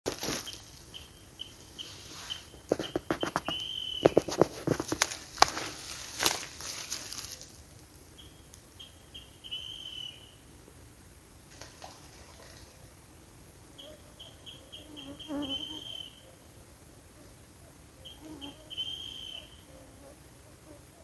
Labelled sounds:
Water Rail (Rallus aquaticus)
- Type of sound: song
- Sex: female
- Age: adult
- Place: Venjan, Mora Municipality, Dalarnas län, Sweden
- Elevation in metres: 280
- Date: 2023-06-16 23:40